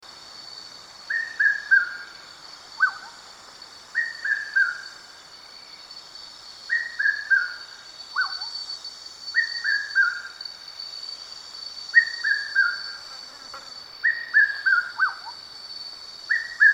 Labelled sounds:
Red-chested Cuckoo (Cuculus solitarius)
- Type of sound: song
- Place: Riverbend Camp, Chingola, Copperbelt Province, Zambia
- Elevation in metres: 1300
- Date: 2022-10-06 11:00
- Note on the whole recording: strong wind and cicades